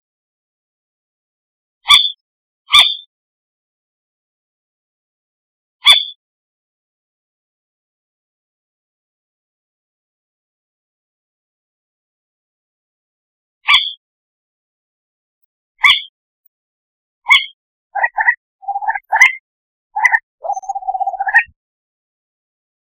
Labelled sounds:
Tropical Screech Owl (Megascops choliba)
- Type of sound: alarm call
- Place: Gália, São Paulo, Brazil
- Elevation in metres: 700
- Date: 2015-02-21 20:56